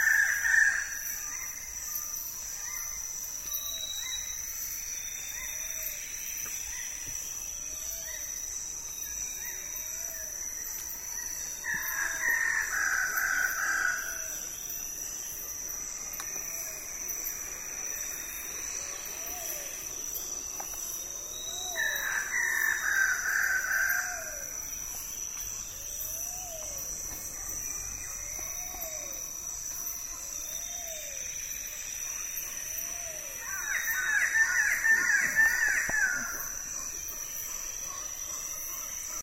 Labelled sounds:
Standardwing (Semioptera wallacii)
- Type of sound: song